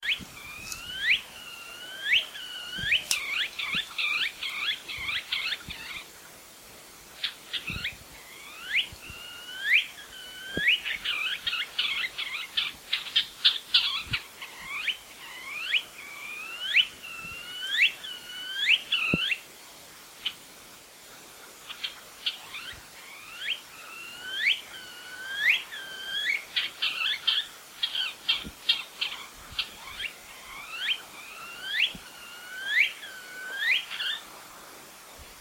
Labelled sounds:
Northern Barred Woodcreeper (Dendrocolaptes sanctithomae)
- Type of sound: call
- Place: Hato Nuevo, Chinandega, Nicaragua
- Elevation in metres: 20
- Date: 2015-05-29 18:00